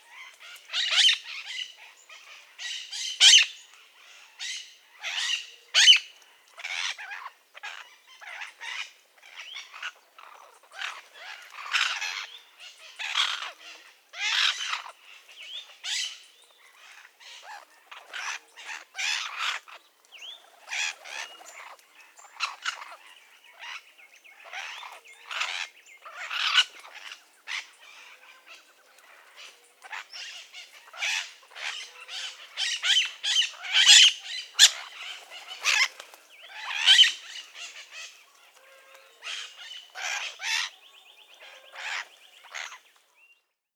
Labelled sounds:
Scarlet-fronted Parakeet (Psittacara wagleri)
- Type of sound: call
- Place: Mana Dulce, Cundinamarca, Colombia
- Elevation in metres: 380
- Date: 2020-05-18 08:30